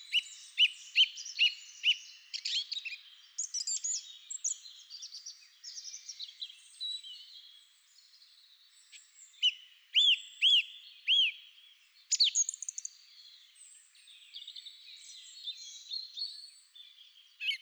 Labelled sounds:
Song Thrush (Turdus philomelos)
- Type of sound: dawn song